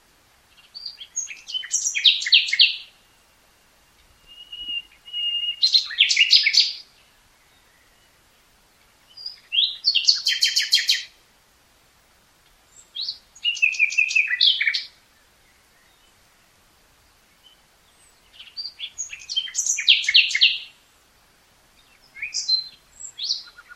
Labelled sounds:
Common Nightingale (Luscinia megarhynchos)
- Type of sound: song